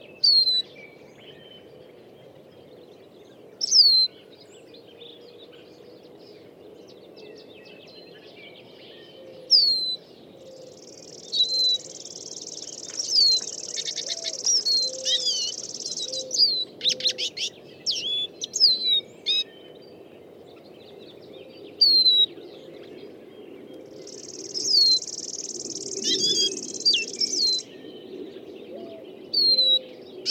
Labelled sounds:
Lesser Goldfinch (Spinus psaltria)
- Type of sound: song